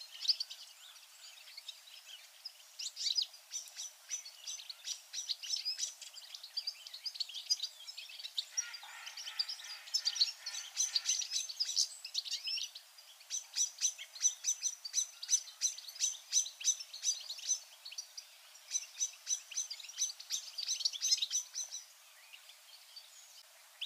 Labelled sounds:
Redwing (Turdus iliacus)